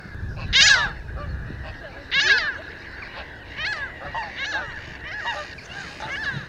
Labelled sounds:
Mediterranean Gull (Ichthyaetus melanocephalus)
- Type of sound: flight call
- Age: adult
- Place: Haastrecht, Krimpenerwaard, Zuid-Holland, Netherlands
- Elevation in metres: 0
- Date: 2021-05-01 09:10